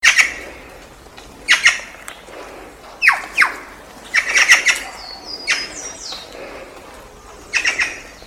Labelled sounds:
Plush-crested Jay (Cyanocorax chrysops)
- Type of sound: alarm call
- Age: adult
- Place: Laurentino, Santa Catarina, Brazil
- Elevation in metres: 380
- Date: 2019-11-17 08:30